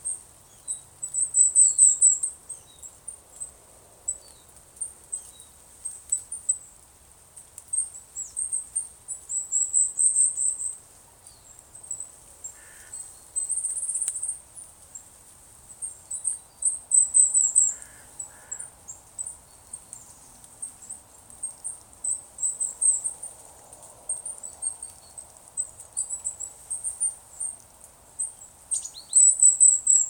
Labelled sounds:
Goldcrest (Regulus regulus)
- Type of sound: call
- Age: adult
- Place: Arrondissement de Philippeville (near Philippeville), Namur, Wallonia, Belgium
- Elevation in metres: 180
- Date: 2023-10-22 16:02
- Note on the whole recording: Noramalised at -3dB, High pass filter (250Hz) applied